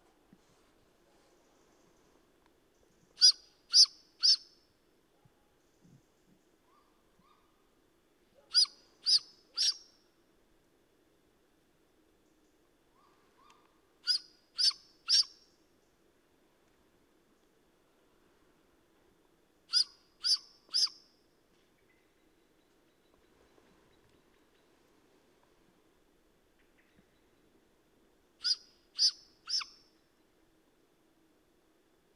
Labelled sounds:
Great Grey Owl (Strix nebulosa)